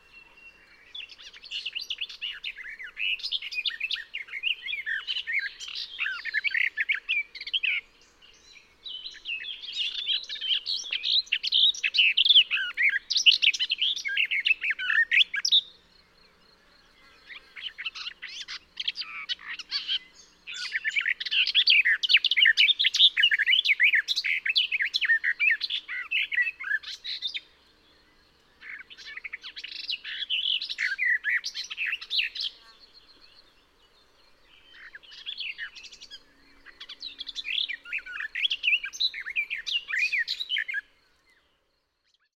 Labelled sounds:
Garden Warbler (Sylvia borin)
- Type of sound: song